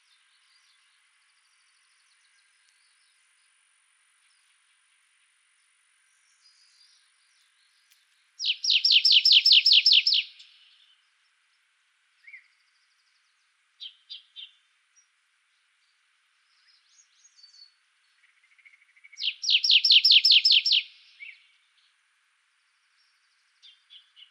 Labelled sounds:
Canyon Towhee (Melozone fusca)
- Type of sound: song